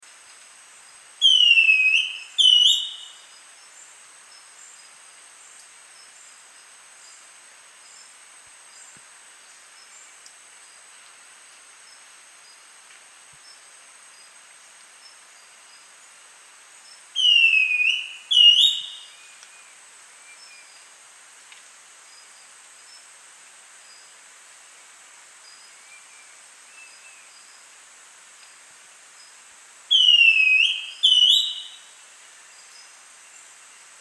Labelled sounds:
Russet-winged Schiffornis (Schiffornis stenorhyncha)
- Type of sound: song
- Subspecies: panamensis
- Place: Cerro Pirre (lower), Panama
- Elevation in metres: 90
- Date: 2016-12-16